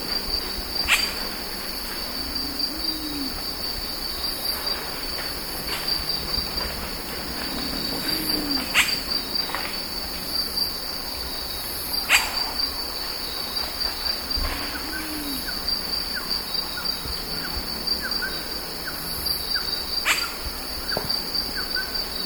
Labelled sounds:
Pale-shouldered Cicadabird (Edolisoma dohertyi)